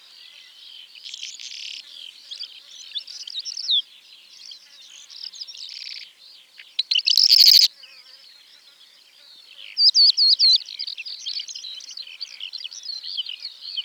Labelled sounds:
Calandra Lark (Melanocorypha calandra)
- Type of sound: call, flight call, song
- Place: Saint-Martin-de-Crau, Bouches-du-Rhône, Provence-Alpes-Côte d'Azur, France
- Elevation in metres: 20
- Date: 2018-04-14 08:00